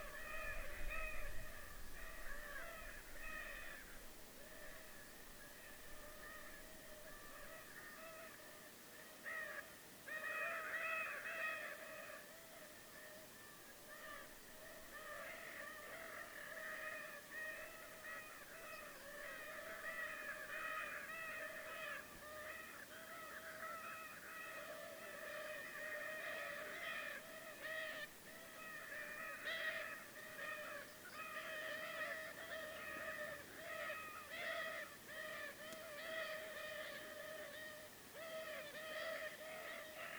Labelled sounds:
Lear's Macaw (Anodorhynchus leari)
- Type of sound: call